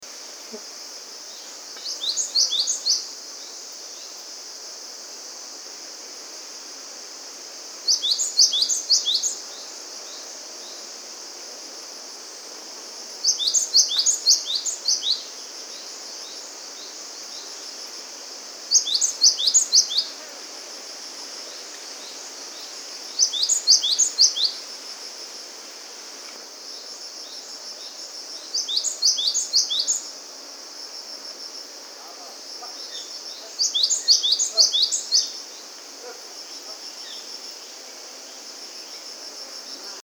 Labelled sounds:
Cinereous Tit (Parus cinereus)
- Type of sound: song
- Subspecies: cinereus
- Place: Gunung Rinjani, above Senaru, Lombok, West Nusa Tenggara, Indonesia
- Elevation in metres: 900
- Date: 2012-11-14 13:25